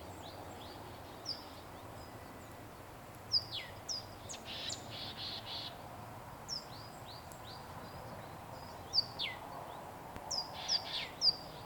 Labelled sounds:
Coal Tit (Periparus ater)
- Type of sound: alarm call